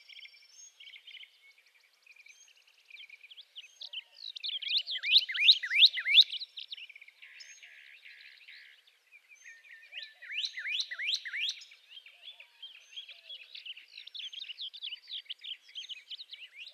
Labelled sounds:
Pyrrhuloxia (Cardinalis sinuatus)
- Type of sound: song